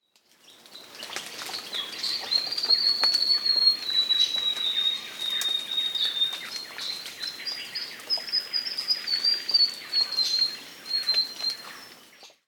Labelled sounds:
Brown-breasted Gerygone (Gerygone ruficollis)
- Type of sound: song
- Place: near Kumul Lodge, Enga province, Papua New Guinea
- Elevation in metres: 2400
- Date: 2012-07-24 09:00